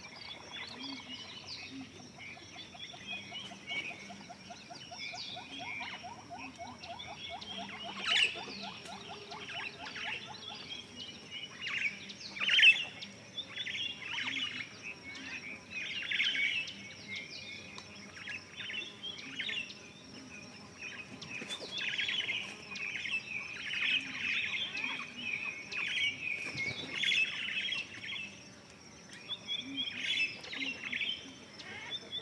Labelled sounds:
Cape Starling (Lamprotornis nitens)
- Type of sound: call